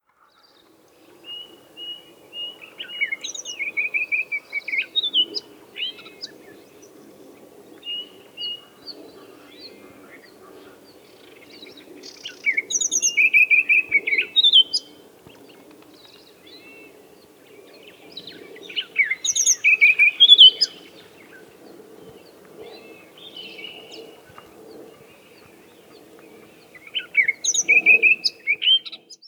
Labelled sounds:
White-throated Robin-Chat (Cossypha humeralis)
- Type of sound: song
- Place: Klerksdorp, Southern DC, North West, South Africa
- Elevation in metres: 1400
- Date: 2019-05-01 06:30
- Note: Calling from deep in foliage